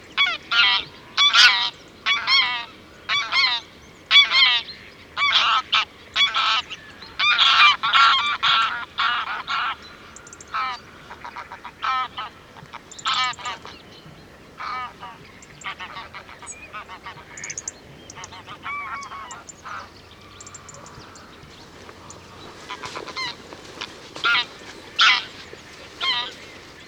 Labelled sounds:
Greylag Goose (Anser anser)
- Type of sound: alarm call, flight call
- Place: Saint-Quentin-en-Tourmont, Somme, Hauts-de-France, France
- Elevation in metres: 10
- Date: 2020-10-17 07:30